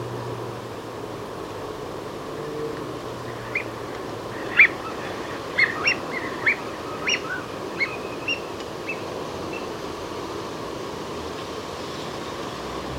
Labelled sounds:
Eurasian Wigeon (Mareca penelope)
- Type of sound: call, flight call, nocturnal flight call
- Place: Great Britain (near Meppershall), Central Bedfordshire, England, United Kingdom
- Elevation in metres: 70
- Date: 2020-10-13 21:29
- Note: Recorder runs all night in garden. Audacity Noise Reduction applied and 300Hz low-cut filter set on recorder